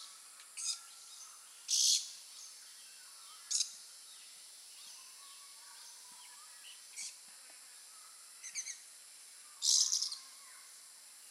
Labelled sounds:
Cardinal Lory (Pseudeos cardinalis)
- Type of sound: call